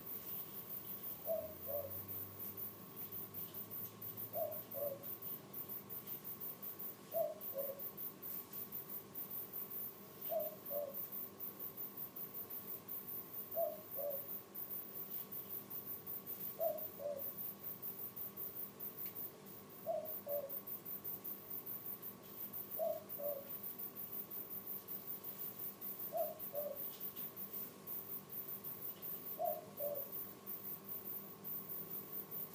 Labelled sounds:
Australian Boobook (Ninox boobook)
- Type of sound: call
- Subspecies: boobook
- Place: York St Before Lawley St (near Tuart Hill), Western Australia, Australia
- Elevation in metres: 40
- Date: 2014-01-19 20:00
- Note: Spontaneously calling at dusk from atop my nextdoor neighbour's chimney